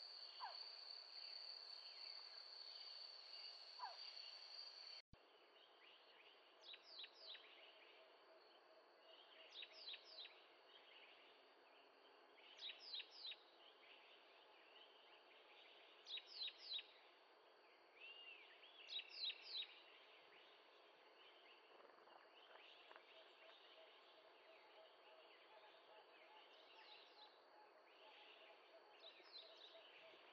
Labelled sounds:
Whiskered Screech Owl (Megascops trichopsis)
- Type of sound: call, song
- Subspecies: aspersus
- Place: Mesa El Campanero, Yécora, Sonora, Mexico
- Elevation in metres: 1800
- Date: 2018-07-30 05:05
- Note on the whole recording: scattered soft, mellow, single-note calls and a few excited outbursts (start, 3:06, followed by a series of calls, and 4:38, also followed by a call series, with another after 3:56, 6:44, 9:46); morse code song audible off mic faintly after 10:58, when the interval was shortened